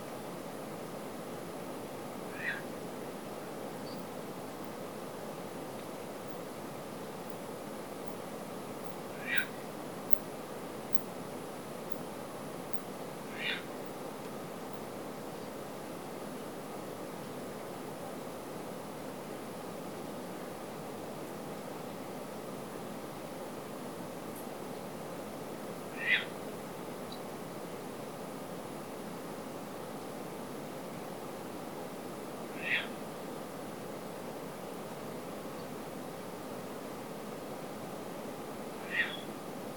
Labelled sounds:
Caspian Tern (Hydroprogne caspia)
- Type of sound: nocturnal flight call
- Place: Amersfoort, Amersfoort, Utrecht, Netherlands
- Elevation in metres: 10
- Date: 2020-08-17 01:40
- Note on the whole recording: Night recording in garden. Amplified, noise reduction in Audacity. Caspian Tern perhaps, or 'just' a Grey Heron? Edit: I received e-mails from several people conforming that this is Caspian Tern